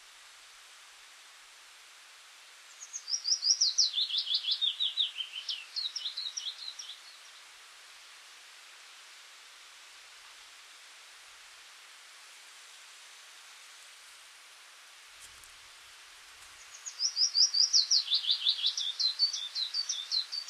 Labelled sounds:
Willow Warbler (Phylloscopus trochilus)
- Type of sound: song
- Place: Aylesbury Vale District, Buckinghamshire, England, United Kingdom
- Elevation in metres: 70
- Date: 2014-05-25 14:00
- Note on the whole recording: Mixed singer!